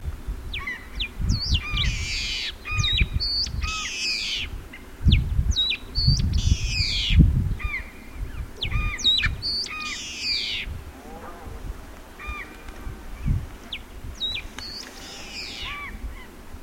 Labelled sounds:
Long-tailed Meadowlark (Leistes loyca)
- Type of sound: call
- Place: Natales, Ultima Esperanza, Región de Magallanes y de la Antártica Chilena, Chile
- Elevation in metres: 150
- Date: 2017-04-06 10:07
- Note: Heard at the edge of a ranch. The black-chested buzzard eagle is a juvenile. Equipment: Sony PCM-M10 recorder and a Sennheiser ME67 microphone